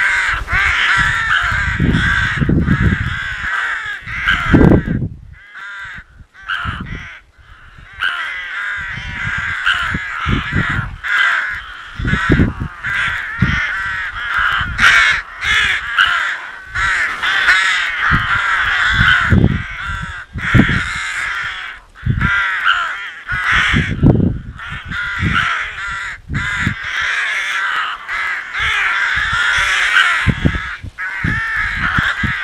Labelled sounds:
Rook (Corvus frugilegus)